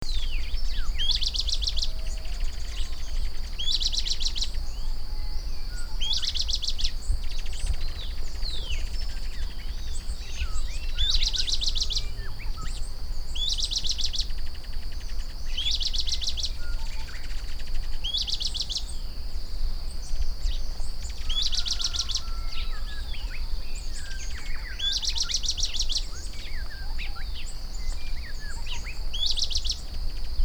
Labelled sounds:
Bran-colored Flycatcher (Myiophobus fasciatus)
- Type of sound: subsong
- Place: Distrito Metropolitano de Quito, Pichincha, Parroquia Nanegalito, Nueva Granada, Hacienda Los Yumbos, Ecuador
- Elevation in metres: 1600
- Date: 2021-02-16 06:32